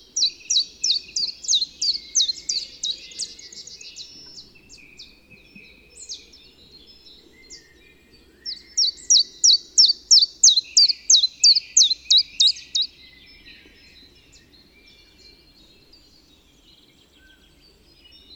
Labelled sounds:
Common Chiffchaff (Phylloscopus collybita)
- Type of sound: song